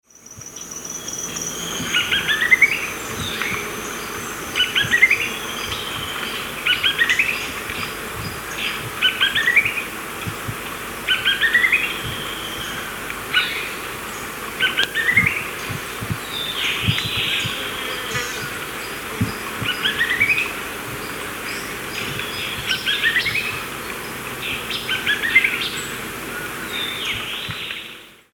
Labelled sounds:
Plain Antvireo (Dysithamnus mentalis)
- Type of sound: call
- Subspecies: aequatorialis
- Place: Guayas: Cerro Blanco, Ecuador
- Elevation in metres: 50
- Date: 1995-12-06 09:00